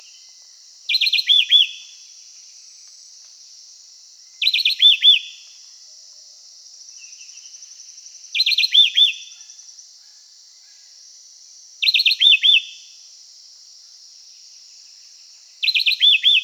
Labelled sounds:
White-breasted Wood Wren (Henicorhina leucosticta)
- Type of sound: song
- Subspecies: hauxwelli
- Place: Sani Lodge, Sucumbíos, Ecuador
- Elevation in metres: 240
- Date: 2019-05-17 07:30